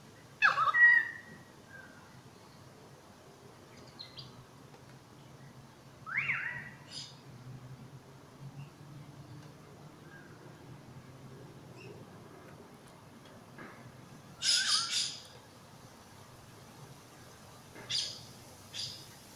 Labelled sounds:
Pied Currawong (Strepera graculina)